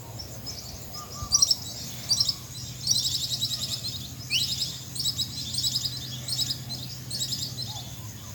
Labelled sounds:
Crimson Finch (Neochmia phaeton)
- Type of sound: song
- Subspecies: phaeton
- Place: Leanyer, City of Darwin, Northern Territory, Australia
- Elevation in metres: 10
- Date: 2021-12-20 08:19